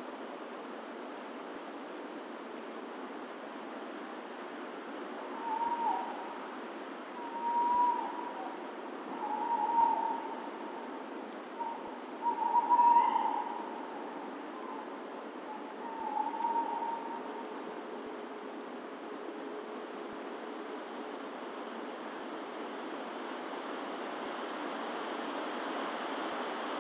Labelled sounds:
Tawny Owl (Strix aluco)
- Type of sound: call